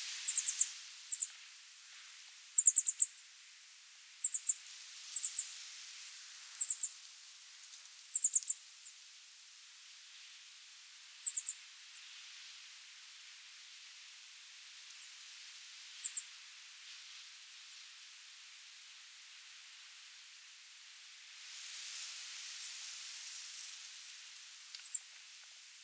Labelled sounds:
Rock Bunting (Emberiza cia)